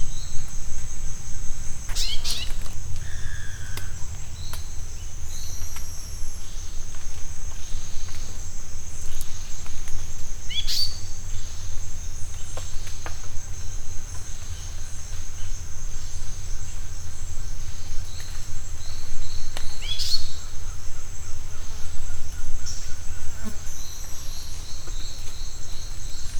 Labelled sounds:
Tawny-faced Gnatwren (Microbates cinereiventris)